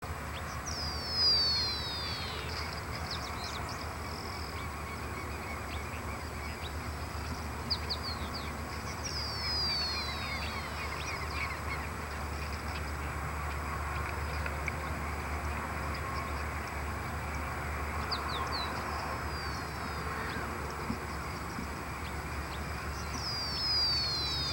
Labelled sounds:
Yellowish Pipit (Anthus lutescens)
- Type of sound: song
- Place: Vale do Canal São Gonçalo - Rio Grande, Rio Grande do Sul, Brazil
- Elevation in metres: 0
- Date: 2007-09-29 09:18